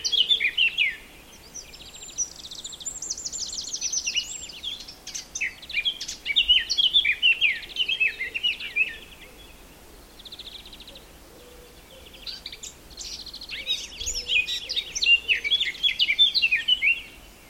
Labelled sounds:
Eurasian Blackcap (Sylvia atricapilla)
- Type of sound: song